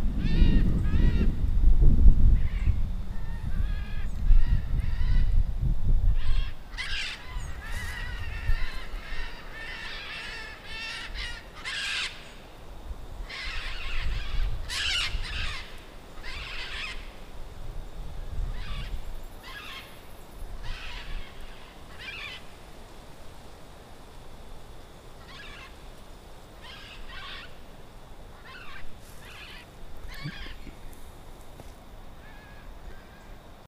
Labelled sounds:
Military Macaw (Ara militaris)
- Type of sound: flight call